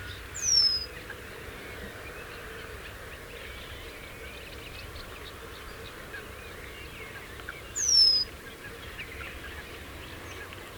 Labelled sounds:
Eurasian Penduline Tit (Remiz pendulinus)
- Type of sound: song